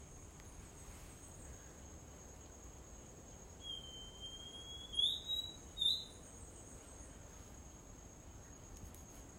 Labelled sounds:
Northern Schiffornis (Schiffornis veraepacis)
- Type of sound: song
- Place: Anchicaya -- La Riqueza, Colombia
- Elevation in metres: 900
- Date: 2019-01-11 10:30
- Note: Next to the trail in primary forest. Seen poorly darting between patches of dense vegetation